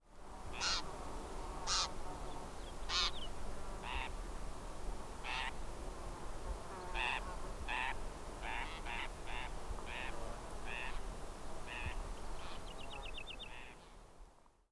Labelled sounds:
Eurasian Hoopoe (Upupa epops)
- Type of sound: flight call
- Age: adult
- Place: León (near Banuncias), León, Castilla y León, Spain
- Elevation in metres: 800
- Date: 2024-03-23 16:00
- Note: Two birds were observed in flight calling these scratched notes